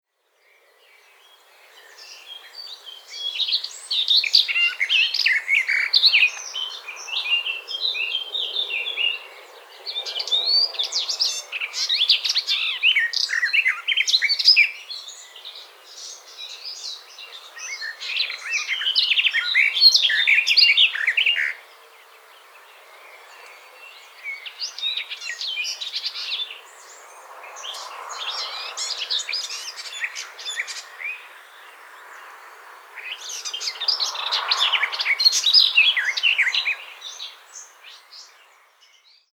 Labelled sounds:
Garden Warbler (Sylvia borin)
- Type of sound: song
- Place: Naturpark Stromberg-Heuchelberg, Baden-Württemberg, Germany
- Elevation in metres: 360
- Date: 2014-05-02